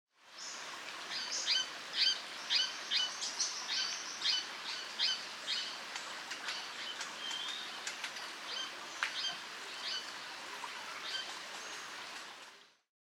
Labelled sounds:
Green Hermit (Phaethornis guy)